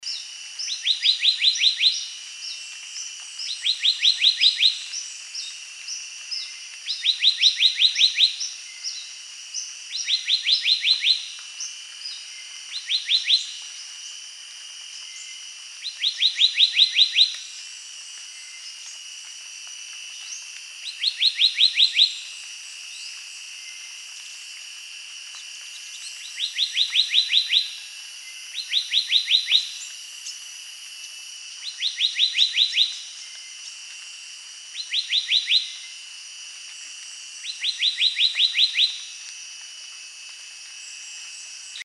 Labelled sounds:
Black-naped Monarch (Hypothymis azurea)
- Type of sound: song
- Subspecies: consobrina
- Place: Teupah Selatan, Kabupaten Simeulue, Aceh, Indonesia
- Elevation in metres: 60
- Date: 2019-09-03 06:24